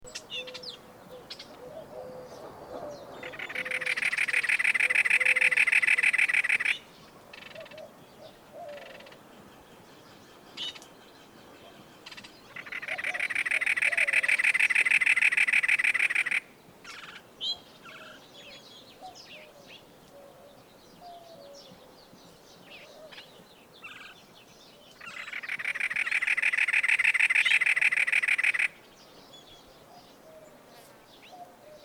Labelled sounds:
Cactus Wren (Campylorhynchus brunneicapillus)
- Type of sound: song
- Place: Bahía de Kino, Sonora, Mexico
- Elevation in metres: 0
- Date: 2014-05-15 06:30
- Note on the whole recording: Natural vocalization from a bird on an exposed perch